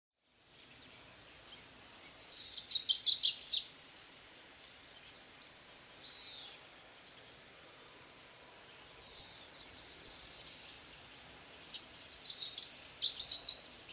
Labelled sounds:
Wilson's Warbler (Cardellina pusilla)
- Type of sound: call, song
- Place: Kitchen Creek Rd (north section) Cleveland National Forest, San Diego Co, California, United States
- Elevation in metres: 1600
- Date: 2020-05-21 09:25